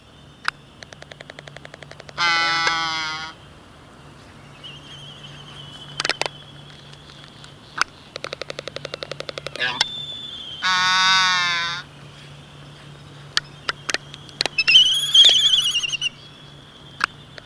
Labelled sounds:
Laysan Albatross (Phoebastria immutabilis)